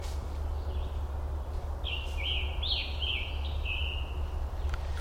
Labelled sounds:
Scarlet Tanager (Piranga olivacea)
- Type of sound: song
- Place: Châteauguay, Canada
- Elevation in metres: 30
- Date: 2015-05-18 10:00